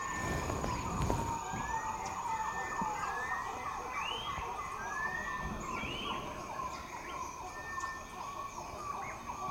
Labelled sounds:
Orange-backed Troupial (Icterus croconotus)
- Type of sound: call
- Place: Feijó, Acre - Gleba Afluente, Brazil
- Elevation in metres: 220
- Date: 2017-08-20 06:30